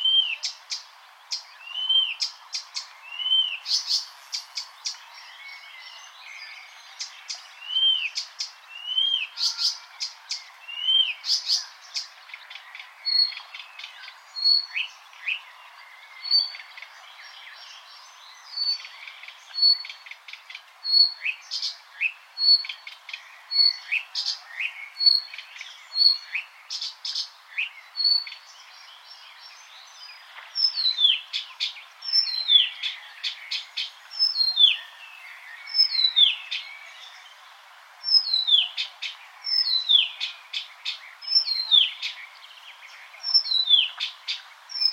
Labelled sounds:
Blyth's Reed Warbler (Acrocephalus dumetorum)
- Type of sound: song